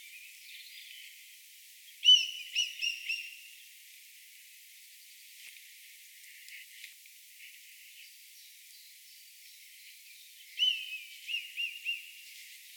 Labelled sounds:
Red Kite (Milvus milvus)